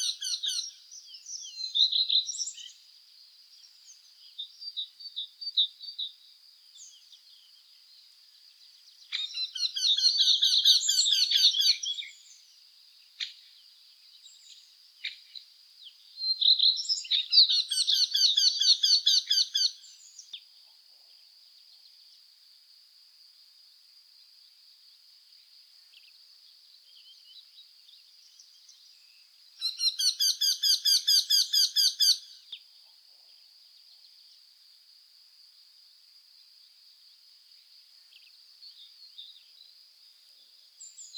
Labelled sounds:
Eurasian Wryneck (Jynx torquilla)
- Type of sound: song